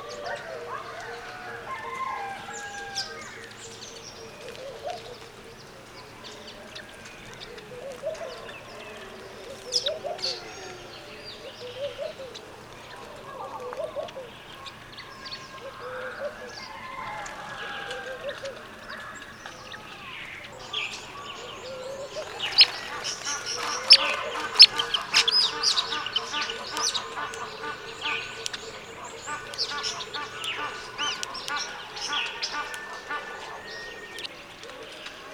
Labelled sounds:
Little Bee-eater (Merops pusillus)
- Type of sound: call